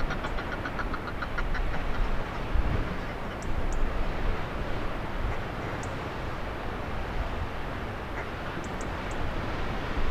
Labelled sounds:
Northern Fulmar (Fulmarus glacialis)
- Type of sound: call